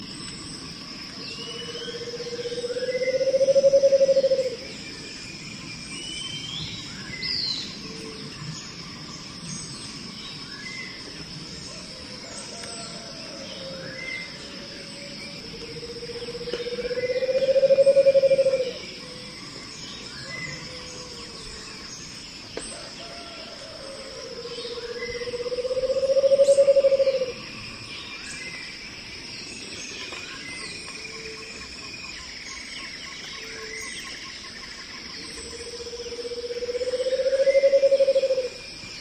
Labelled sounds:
Scaled Antpitta (Grallaria guatimalensis)
- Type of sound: song
- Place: Hotel Tinamú Birding Nature Reserve, Colombia
- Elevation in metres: 1000
- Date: 2016-08-19 06:30